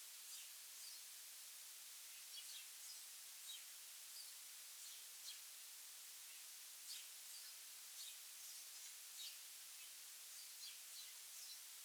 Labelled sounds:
Eurasian Tree Sparrow (Passer montanus)